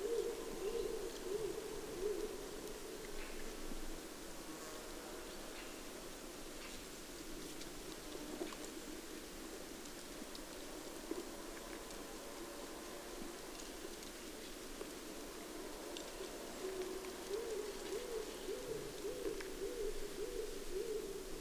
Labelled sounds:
Stock Dove (Columba oenas)
- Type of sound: song